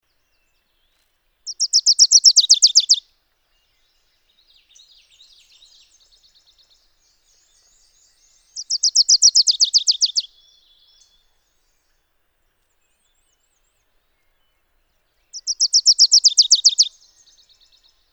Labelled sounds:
Wilson's Warbler (Cardellina pusilla)
- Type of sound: song
- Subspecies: pusilla
- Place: Stony River Road, Lake Co., Minnesota, United States
- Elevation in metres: 575
- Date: 2012-06-06 09:30